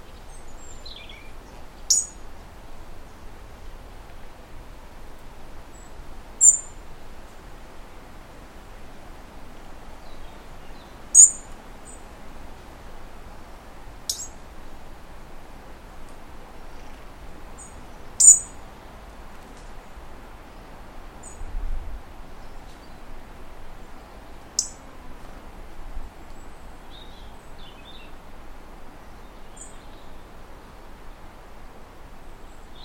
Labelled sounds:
European Robin (Erithacus rubecula)